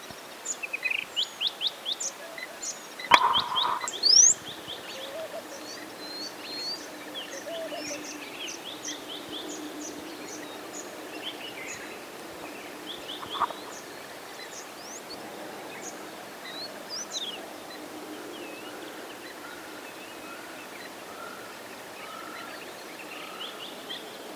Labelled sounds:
Cape Penduline Tit (Anthoscopus minutus)
- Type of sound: call
- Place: Klerksdorp, Southern DC, North West, South Africa
- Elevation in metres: 1500
- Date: 2018-10-20 05:30